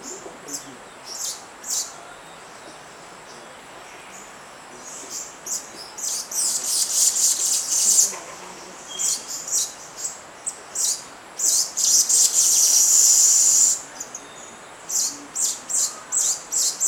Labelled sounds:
Principe Weaver (Ploceus princeps)
- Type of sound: song